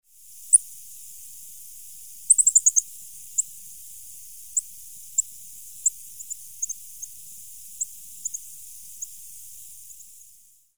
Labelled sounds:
Yellow-bridled Finch (Melanodera xanthogramma)
- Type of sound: call
- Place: Piltriquitron, Rio Negro, Argentina